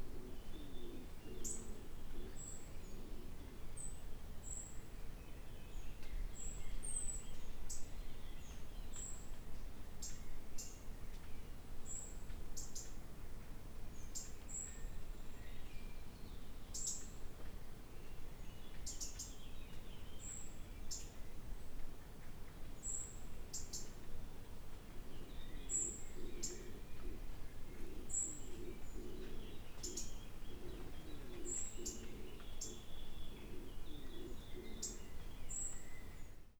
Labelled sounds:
Trocaz Pigeon (Columba trocaz)
- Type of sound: call